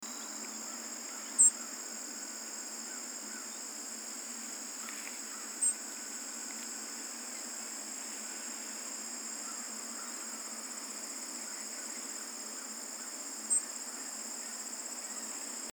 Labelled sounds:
Nelson's Sparrow (Ammospiza nelsoni)
- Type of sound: flight call
- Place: Rainbow Beach Park, Chicago, Cook County, Illinois, United States
- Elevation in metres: 180
- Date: 2017-09-23 08:04